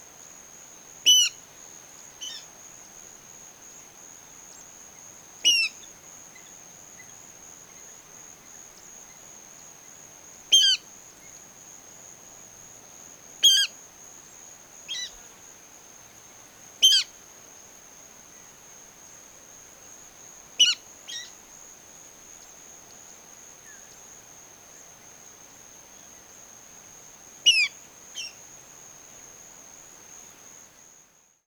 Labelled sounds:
Water Rail (Rallus aquaticus)